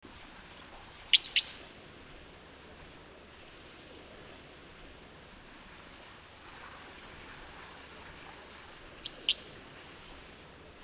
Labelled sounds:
Rüppell's Black Chat (Myrmecocichla melaena)
- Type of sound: call
- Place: Portuguese Bridge, Debre Libanos, Ethiopia
- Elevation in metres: 3100
- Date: 2014-12-19 17:15